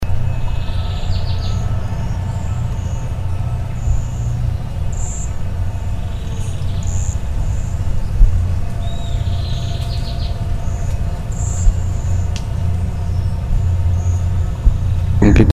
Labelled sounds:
Lesson's Seedeater (Sporophila bouvronides)
- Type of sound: call
- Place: Albania (Guajira), Colombia
- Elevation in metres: 400
- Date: 2005-07-12 08:00